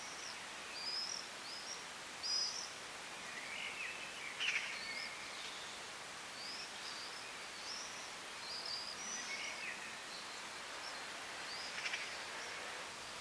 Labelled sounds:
Common Swift (Apus apus)